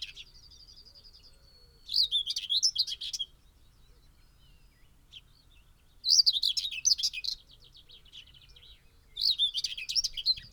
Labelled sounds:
Common Whitethroat (Curruca communis)
- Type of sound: song